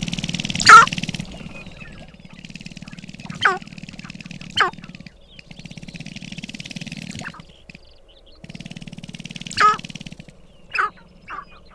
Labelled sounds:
Sharp-tailed Grouse (Tympanuchus phasianellus)